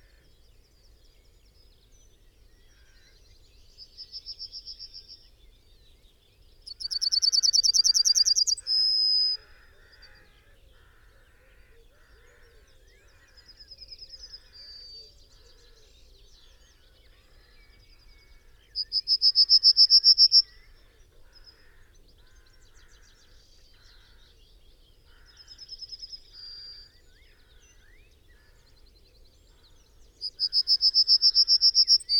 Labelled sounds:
Yellowhammer (Emberiza citrinella)
- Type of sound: song